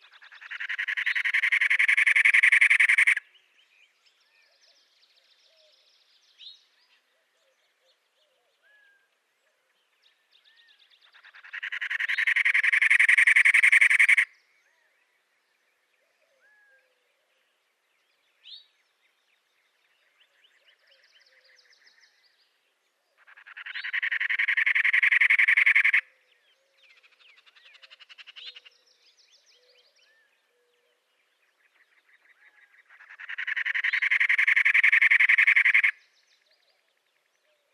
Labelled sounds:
Cactus Wren (Campylorhynchus brunneicapillus)
- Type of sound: song